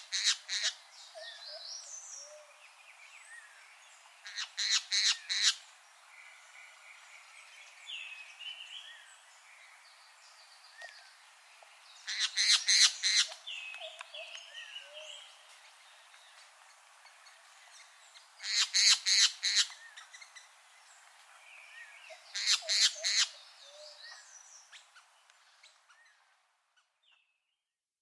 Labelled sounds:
Plain Parakeet (Brotogeris tirica)
- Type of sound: call